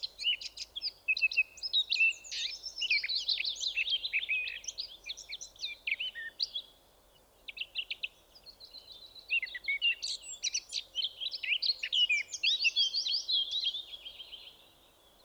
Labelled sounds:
Eurasian Blackcap (Sylvia atricapilla)
- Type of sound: song